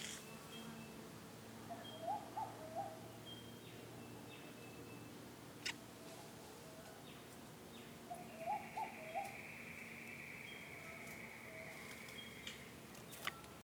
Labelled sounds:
Regent Bowerbird (Sericulus chrysocephalus)